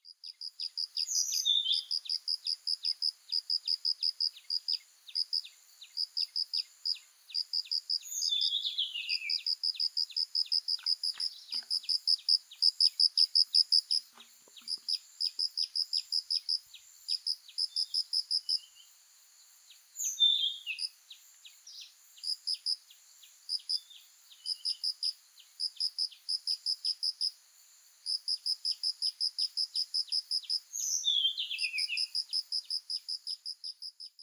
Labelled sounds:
Hainan Blue Flycatcher (Cyornis hainanus)
- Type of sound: song
- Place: Vang Nam Phueng, Vientiane Prefecture, Laos
- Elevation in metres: 220
- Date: 2021-10-17 07:30
- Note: Different from XC680846 and XC680850